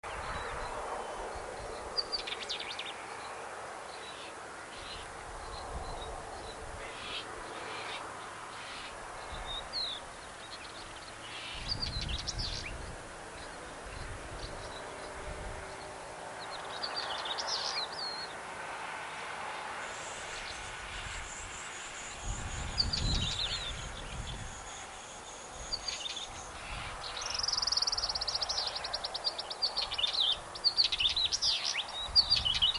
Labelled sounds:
Northern Wheatear (Oenanthe oenanthe)
- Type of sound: call, imitation, song
- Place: Ayvalık, Turkey
- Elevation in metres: 40
- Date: 2007-05-02 08:00
- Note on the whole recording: Same male as XC25050. Another male, present at a distance, comes to contest at the end of the recording. Begging calls of Western Rock Nuthatch chicks can be heard in the background, also adult calls